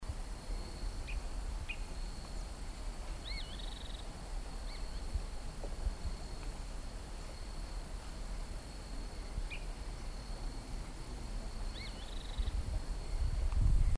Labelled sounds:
Cliff Flycatcher (Hirundinea ferruginea)
- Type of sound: call
- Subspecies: bellicosa
- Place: Parque Nacional Itatiaia (Hotel Simon), Rio de Janeiro, Brazil
- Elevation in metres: 1080
- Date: 2004-02-19